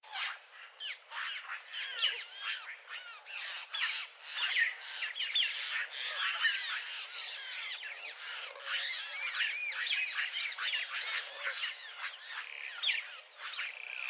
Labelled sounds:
Red-rumped Cacique (Cacicus haemorrhous)
- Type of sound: song
- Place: Reserva Ecológica de Guapi Açu (REGUA), RJ, Brazil
- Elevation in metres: 30
- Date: 2015-08-23 17:00
- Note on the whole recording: at a colony